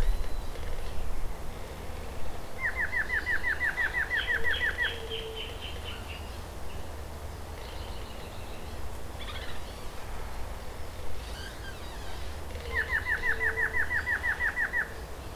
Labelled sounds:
Variable Antshrike (Thamnophilus caerulescens)
- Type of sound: song